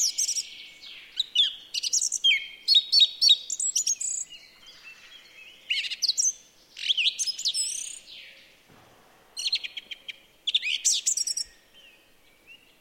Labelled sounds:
Song Thrush (Turdus philomelos)
- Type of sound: song